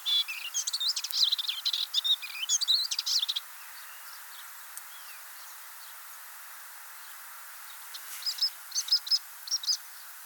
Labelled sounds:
Melodious Warbler (Hippolais polyglotta)